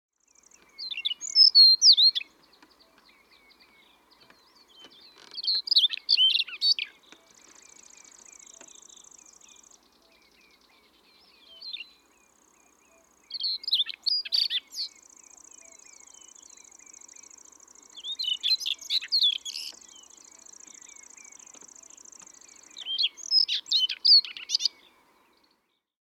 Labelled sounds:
Siberian Rubythroat (Calliope calliope)
- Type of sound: song
- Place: Kiritappu area, Hokkaido, Japan
- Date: 2015-06-02 17:00